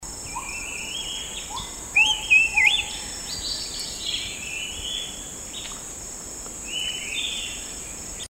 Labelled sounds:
White-chested Babbler (Pellorneum rostratum)
- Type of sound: song
- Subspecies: macropterum
- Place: Menanggol tributary, Lower Kinabatangan River, Sabah, Borneo, Malaysia
- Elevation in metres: 5
- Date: 2009-08-08
- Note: One of several along the Menanggol Tributary